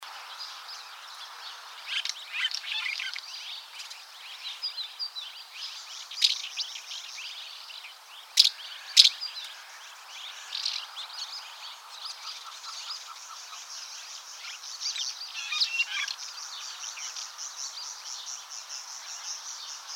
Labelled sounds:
Red-rumped Swallow (Cecropis daurica)
- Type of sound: song
- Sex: male
- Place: Pissouri, Limassol, Cyprus
- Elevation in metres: 30
- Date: 2022-04-20 08:00